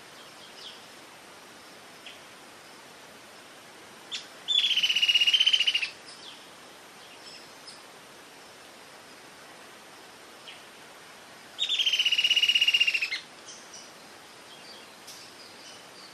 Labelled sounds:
Streak-headed Woodcreeper (Lepidocolaptes souleyetii)
- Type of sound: song